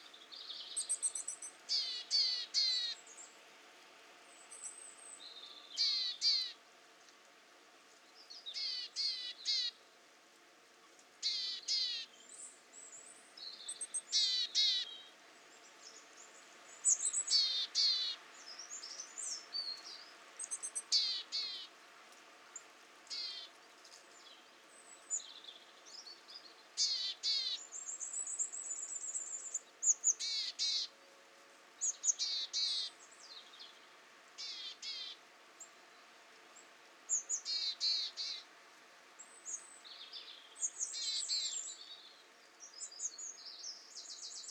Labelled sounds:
Willow Tit (Poecile montanus)
- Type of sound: alarm call, call
- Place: Grande-Rivière Château, Jura, Bourgogne-Franche-Comté, France
- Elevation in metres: 900
- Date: 2021-04-02 14:00